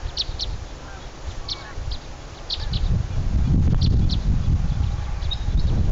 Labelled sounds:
Red Crossbill (Loxia curvirostra)
- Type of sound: call
- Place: Little Compton, Newport County, Rhode Island, United States
- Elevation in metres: 0
- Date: 2012-12-15 09:39